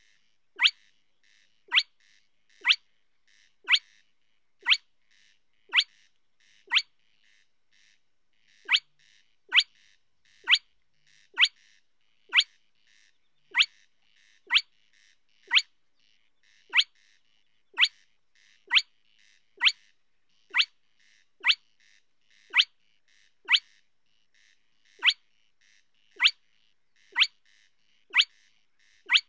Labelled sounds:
Spotted Crake (Porzana porzana)
- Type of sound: song